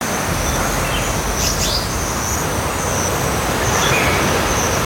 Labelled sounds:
Black-naped Monarch (Hypothymis azurea)
- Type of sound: flight call
- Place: South Andaman, Andaman and Nicobar Islands, India
- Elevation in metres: 10
- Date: 2019-08-14 10:00